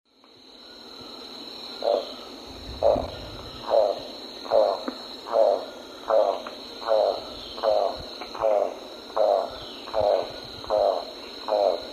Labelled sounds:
Golden-collared Toucanet (Selenidera reinwardtii)
- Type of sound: song
- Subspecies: reinwardtii
- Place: Napo: El Para, E of Archidona, Ecuador
- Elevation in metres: 750
- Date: 2002-07-23 09:10